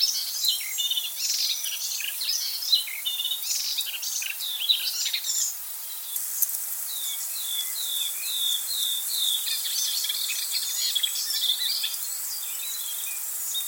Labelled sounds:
Melodious Warbler (Hippolais polyglotta)
- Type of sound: song